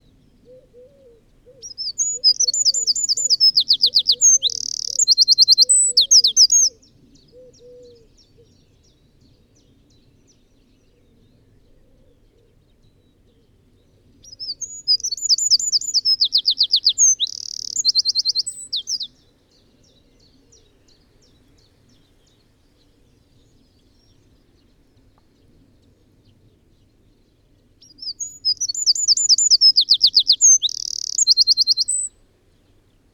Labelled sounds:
Eurasian Wren (Troglodytes troglodytes)
- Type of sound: song
- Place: Ryedale District (near Helperthorpe), North Yorkshire, England, United Kingdom
- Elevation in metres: 80
- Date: 2016-05-30 05:00